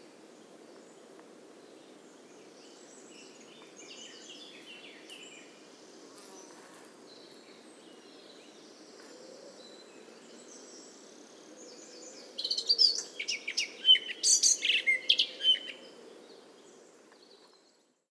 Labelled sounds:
Eurasian Blackcap (Sylvia atricapilla)
- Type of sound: song